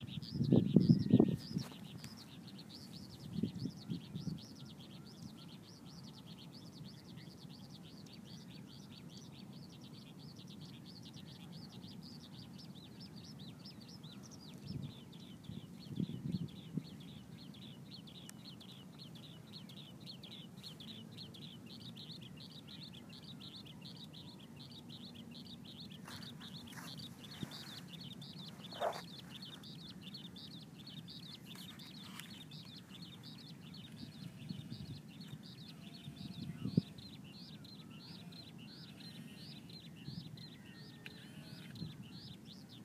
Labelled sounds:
Oriental Skylark (Alauda gulgula)
- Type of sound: song
- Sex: male
- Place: Navi Mumbai, Raigad, Maharashtra, India
- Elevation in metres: 0
- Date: 2016-02-13 08:00